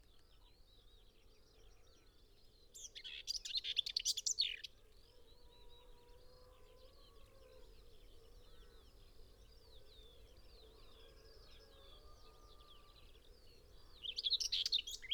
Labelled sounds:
Common Whitethroat (Curruca communis)
- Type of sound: song
- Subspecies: communis
- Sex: male
- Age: adult
- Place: Ryedale District (near Helperthorpe), North Yorkshire, England, United Kingdom
- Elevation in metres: 80
- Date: 2020-07-12 07:41